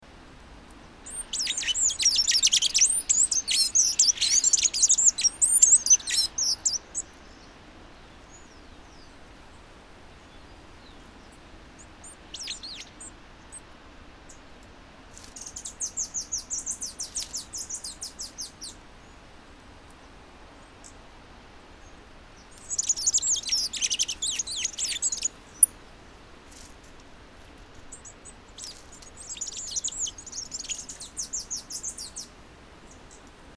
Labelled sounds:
Apurimac Brushfinch (Atlapetes forbesi)
- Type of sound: call
- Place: Soraypampa, Cuzco, Peru
- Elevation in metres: 3900
- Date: 2011-03-22 13:30